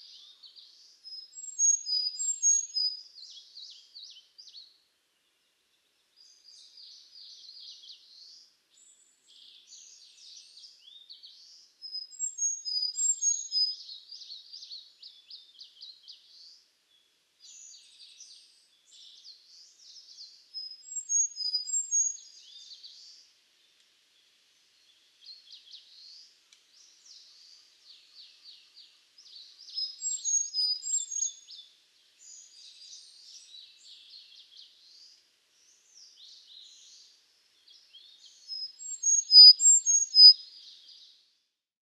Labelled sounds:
Sakhalin Leaf Warbler (Phylloscopus borealoides)
- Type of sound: song
- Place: Lake Furen area, Hokkaido, Japan
- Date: 2015-06-03 12:00